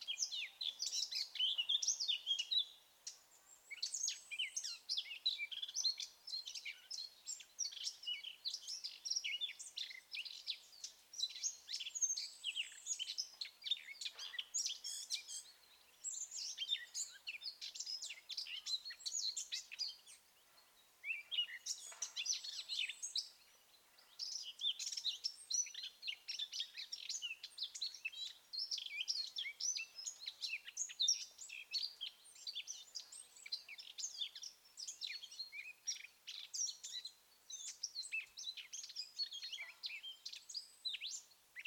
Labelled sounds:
Eurasian Blackcap (Sylvia atricapilla)
- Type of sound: song